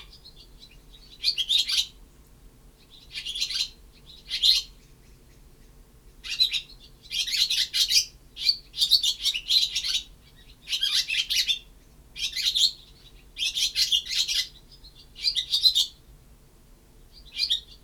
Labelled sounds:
Barn Swallow (Hirundo rustica)
- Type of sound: call